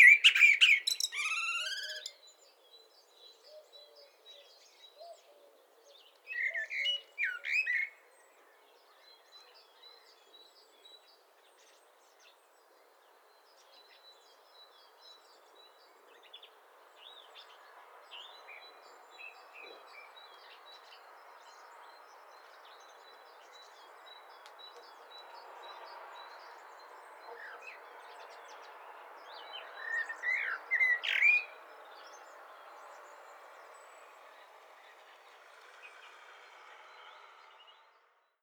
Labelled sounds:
Common Blackbird (Turdus merula)
- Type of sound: song